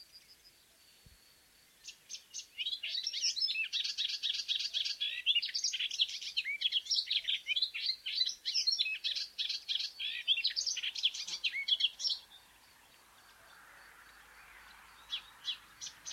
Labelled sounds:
Melodious Warbler (Hippolais polyglotta)
- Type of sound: song